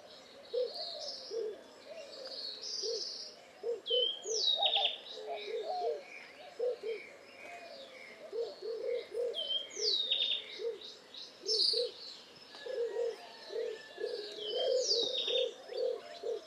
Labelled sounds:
Russet-crowned Motmot (Momotus mexicanus)